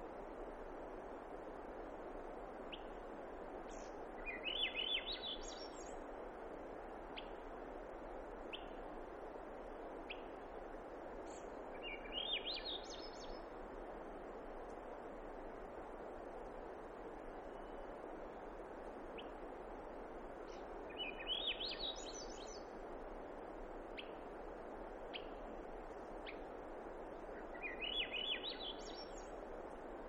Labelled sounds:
Swainson's Thrush (Catharus ustulatus)
- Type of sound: song